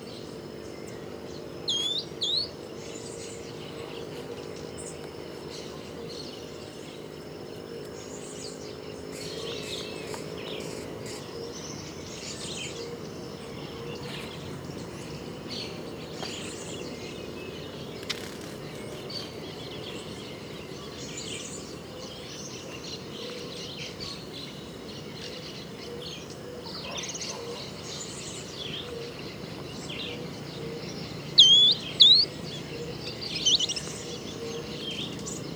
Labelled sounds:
Mishana Tyrannulet (Zimmerius villarejoi)
- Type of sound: song
- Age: adult
- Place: Waqanki Lodge, Peru
- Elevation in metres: 1000
- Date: 2022-11-13 09:30